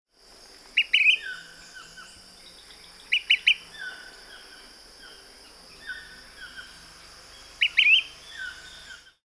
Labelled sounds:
Olive-sided Flycatcher (Contopus cooperi)
- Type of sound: call
- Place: Wildsumaco, 5km NW Guagua Sumaco, Napo, Ecuador
- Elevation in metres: 1450
- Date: 2011-02-04 12:00
- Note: Natural vocalization. Open habitat near road